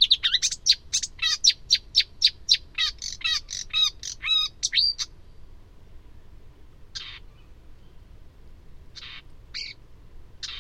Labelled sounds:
Marsh Warbler (Acrocephalus palustris)
- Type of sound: song, night song
- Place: Mokre, Eastern Bohemia, Czech Republic
- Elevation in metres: 300
- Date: 2012-06-07 00:40